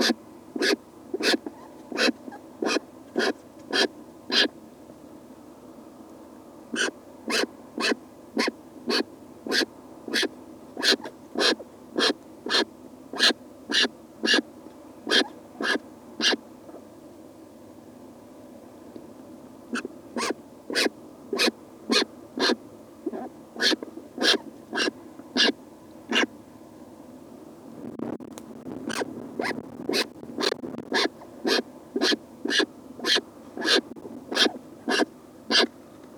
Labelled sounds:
Snow Petrel (Pagodroma nivea)
- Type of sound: call